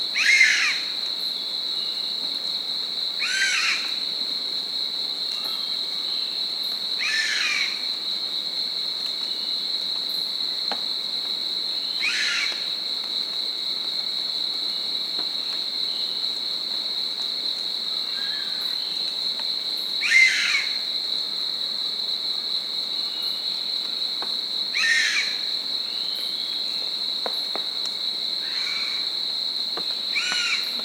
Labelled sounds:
Lidth's Jay (Garrulus lidthi)
- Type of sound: call